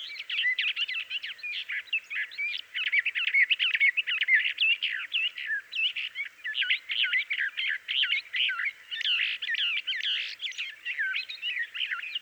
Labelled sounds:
Bendire's Thrasher (Toxostoma bendirei)
- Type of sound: song